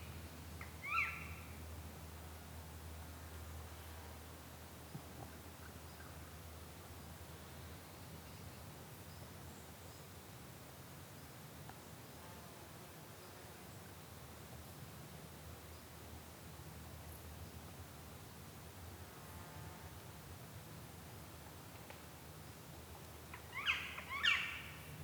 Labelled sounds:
Black Woodpecker (Dryocopus martius)
- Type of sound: call